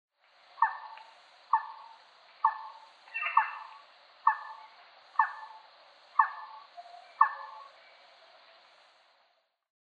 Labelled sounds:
Green Barbet (Stactolaema olivacea)
- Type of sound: song
- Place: Amani nature reserve, Tanga, Tanzania
- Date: 2019-11-04 14:30